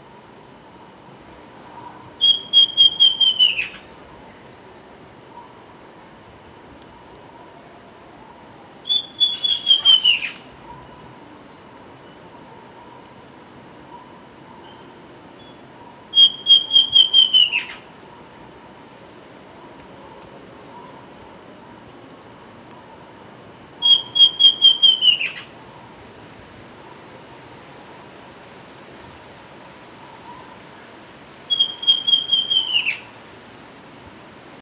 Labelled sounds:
Southern Chestnut-tailed Antbird (Sciaphylax hemimelaena)
- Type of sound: song